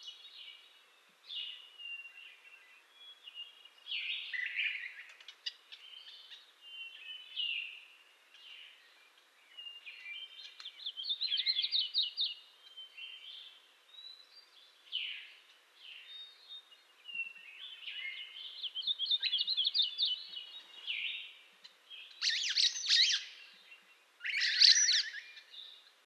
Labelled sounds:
Sulphur-bellied Flycatcher (Myiodynastes luteiventris)
- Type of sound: call